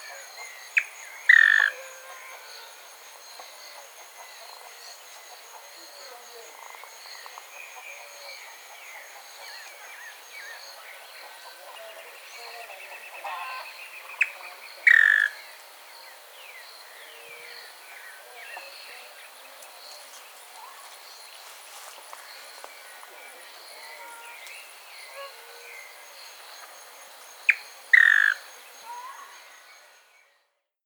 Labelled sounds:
Slaty-headed Tody-Flycatcher (Poecilotriccus sylvia)
- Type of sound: call, song
- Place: Mana Dulce, Cundinamarca, Colombia
- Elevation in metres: 380
- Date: 2020-03-21 17:00